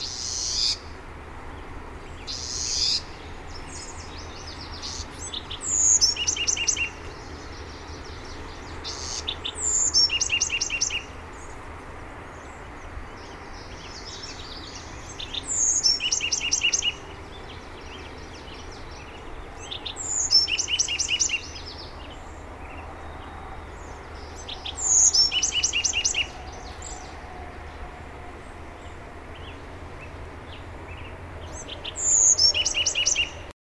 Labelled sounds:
Bewick's Wren (Thryomanes bewickii)